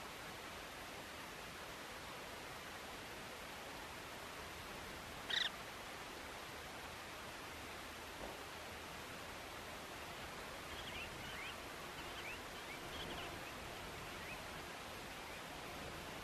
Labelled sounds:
Collared Pratincole (Glareola pratincola)